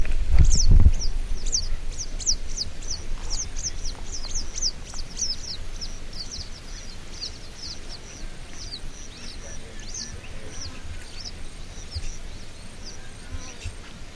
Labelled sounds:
Western Yellow Wagtail (Motacilla flava)
- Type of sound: call, flight call
- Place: West Gonja, Northern Region, Ghana
- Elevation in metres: 140
- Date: 2016-11-18 08:00